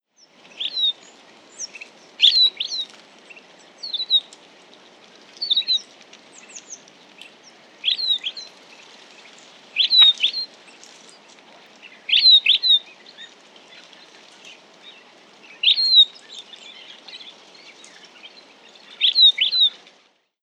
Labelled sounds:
Pine Grosbeak (Pinicola enucleator)
- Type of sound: call
- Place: Baggböle, Umeå, Västerbottens län, Sweden
- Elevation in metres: 10
- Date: 2021-11-30 09:00